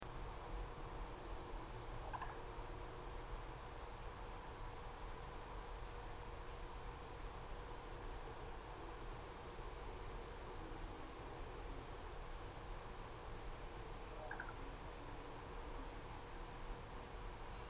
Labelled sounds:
Black-billed Cuckoo (Coccyzus erythropthalmus)
- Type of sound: nocturnal flight call
- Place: Elkins Park, PA, United States
- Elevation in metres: 60
- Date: 2020-05-14 21:55